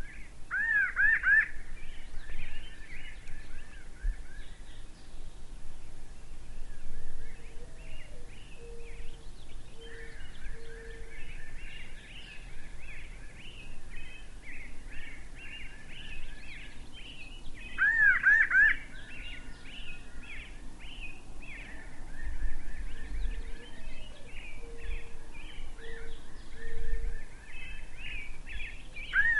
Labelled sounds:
Pinyon Jay (Gymnorhinus cyanocephalus)
- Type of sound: song